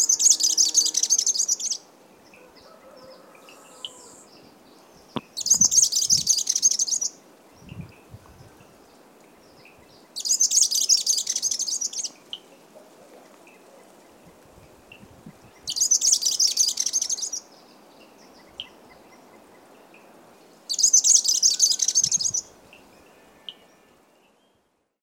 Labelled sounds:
Black Flowerpiercer (Diglossa humeralis)
- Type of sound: song